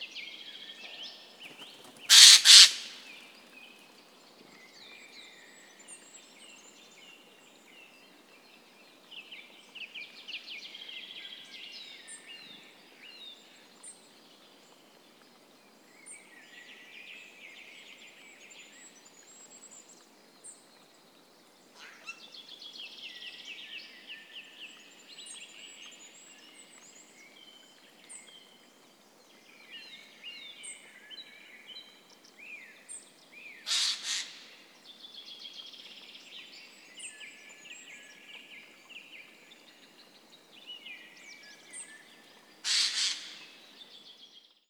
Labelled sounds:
Eurasian Jay (Garrulus glandarius)
- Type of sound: call